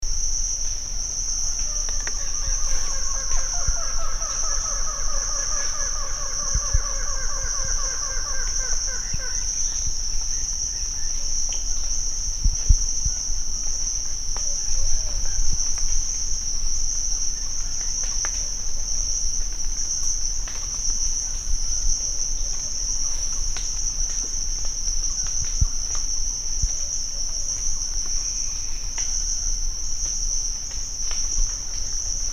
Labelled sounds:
Cryptic Forest Falcon (Micrastur mintoni)
- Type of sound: call, song
- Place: Margem esquerda do rio Juruena, Fontanilhas, Juína, Mato Grosso, Brazil
- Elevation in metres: 240
- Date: 2012-01-18 08:52
- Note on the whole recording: Três exemplares vocalizando. Expedição chocante na companhia do meu amigo/irmão, Vitor Torga